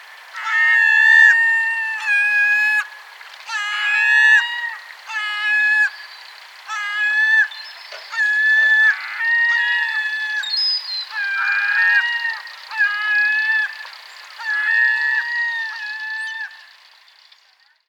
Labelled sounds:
European Herring Gull (Larus argentatus)
- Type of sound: song